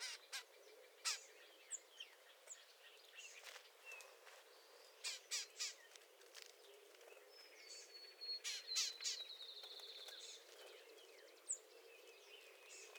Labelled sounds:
Bell's Vireo (Vireo bellii)
- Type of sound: call